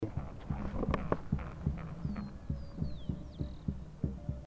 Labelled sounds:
Andean Coot (Fulica ardesiaca)
- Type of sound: song
- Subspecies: ardesiaca
- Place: Laguna de Huancar, Abra Pampa, Jujuy, Argentina
- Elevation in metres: 3500
- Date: 2012-02-12 15:00